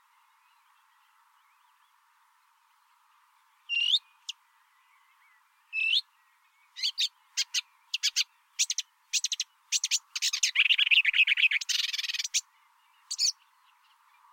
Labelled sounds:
Marsh Warbler (Acrocephalus palustris)
- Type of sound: song